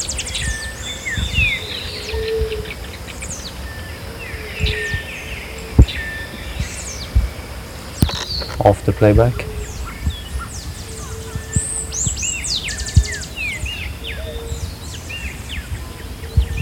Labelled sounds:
Black-capped Sparrow (Arremon abeillei)
- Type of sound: song